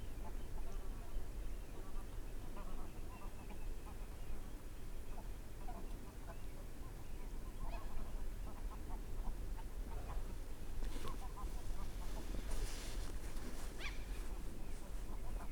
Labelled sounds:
Greylag Goose (Anser anser)
- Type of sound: call